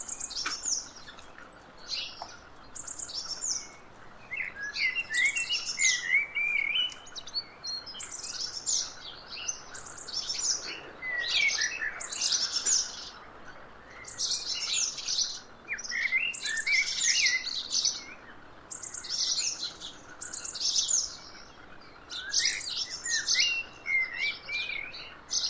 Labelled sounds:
Common Blackbird (Turdus merula)
- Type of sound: song